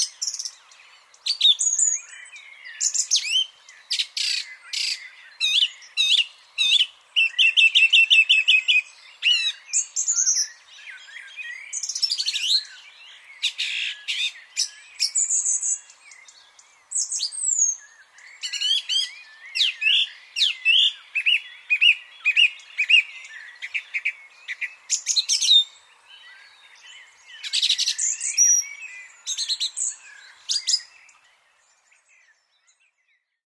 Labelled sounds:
Song Thrush (Turdus philomelos)
- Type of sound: song